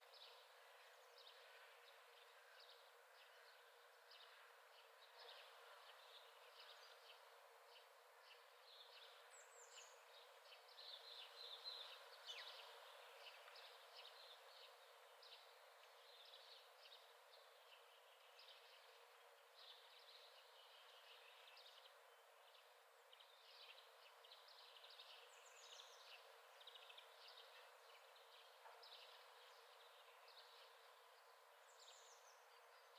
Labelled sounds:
House Sparrow (Passer domesticus)
- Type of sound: call
- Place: Bobingen / Schwettinger -in Bayern, Germany
- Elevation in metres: 516
- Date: 2021-02-23
- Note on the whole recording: recorded ....inside in my attic apartment in"Kursana Haus Elias" ...recorded direction west garden; a very small longer tree margin is there in 28 m distance. - - ... my nearby 'neighboring garden' at north side of our garden. (is one of the main habitat of all birds around Kursana). date/time now: Tuesday 23.02.21--xx,xx-xx,xx o' clock MEZ ....place: (( KUSAdomizyRoo-home-SESSI-0z12 )) . here: ..P. domesticus from 01:25 min. with "call", more in forground to hear ... --- in background is IMO most probably "NO song of flock" to hear ...but this is also "call" of the flock. .. all my 'attic apartment' recordings of 2020/21 see here . ... no bird seen